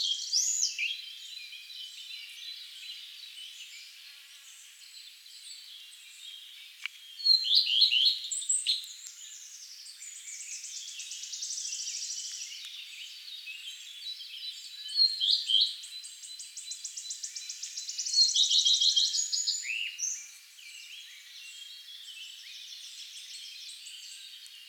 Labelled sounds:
Common Redstart (Phoenicurus phoenicurus)
- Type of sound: song